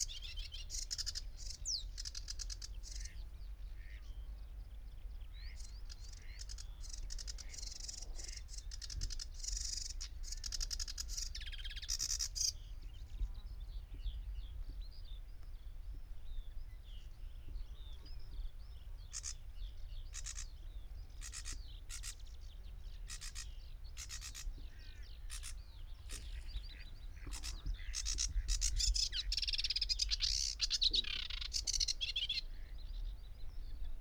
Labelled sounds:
Sedge Warbler (Acrocephalus schoenobaenus)
- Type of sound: song